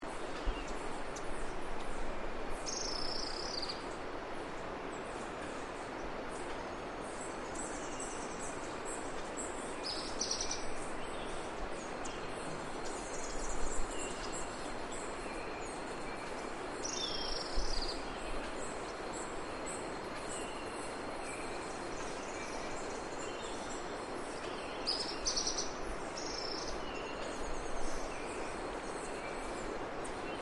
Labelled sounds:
Ecuadorian Tyrannulet (Phylloscartes gualaquizae)
- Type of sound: song
- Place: Cabanas Copalinga, Zamora, Zamora-Chinchipe, Ecuador
- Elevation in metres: 1100
- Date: 2011-04-30 06:55
- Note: twittering song, with some stream noise